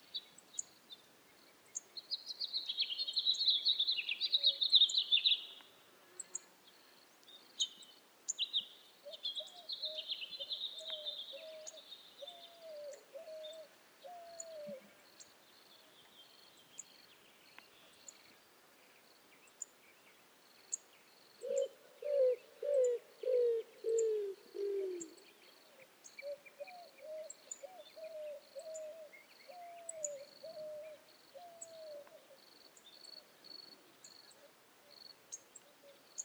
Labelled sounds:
Greater Roadrunner (Geococcyx californianus)
- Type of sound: song